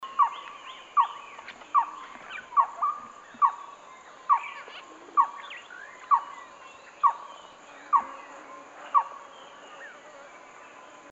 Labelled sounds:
Green Barbet (Stactolaema olivacea)
- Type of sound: song
- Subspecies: olivacea
- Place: Arabuko-Sokoke Forest, Kenya
- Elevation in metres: 60
- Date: 2018-12-05 07:13